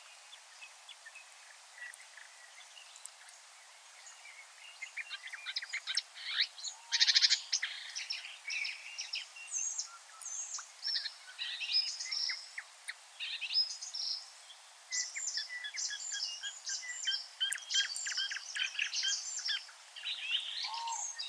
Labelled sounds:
Marsh Warbler (Acrocephalus palustris)
- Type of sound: song